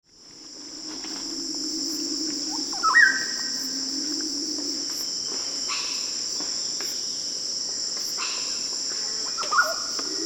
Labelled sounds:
Dusky-brown Oriole (Oriolus phaeochromus)
- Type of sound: song
- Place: Lolobata National Park, Binagara Halmahera, Indonesia
- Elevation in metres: 190
- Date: 2015-01-03 08:36